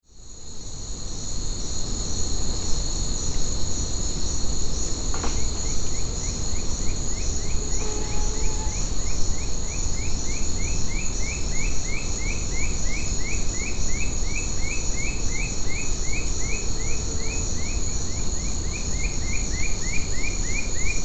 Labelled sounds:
Black-breasted Puffbird (Notharchus pectoralis)
- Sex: male
- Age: adult
- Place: Cimitarra, Santander, Colombia
- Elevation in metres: 130
- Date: 2020-08-13 02:30